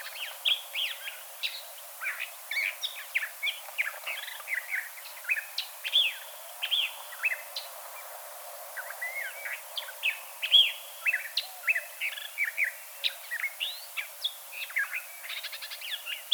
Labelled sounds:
Ocellated Thrasher (Toxostoma ocellatum)
- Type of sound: song